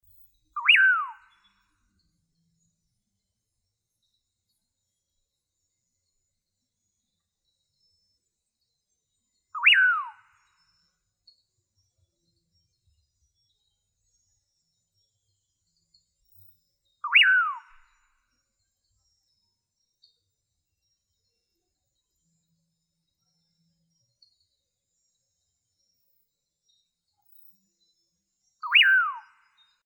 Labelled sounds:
Pauraque (Nyctidromus albicollis)
- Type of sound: song
- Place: Puerto Viejo de Sarapiqui, Sarapiqui, Heredia Province, Costa Rica
- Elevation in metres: 70
- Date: 2014-05-16 11:00